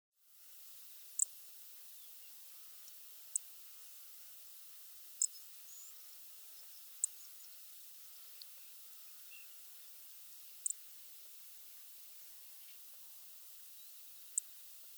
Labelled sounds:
Grasshopper Sparrow (Ammodramus savannarum)
- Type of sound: call
- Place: southeast of Parker Lake (near Elgin), Cochise Co, Arizona, United States
- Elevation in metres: 1800
- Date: 2012-07-23 09:36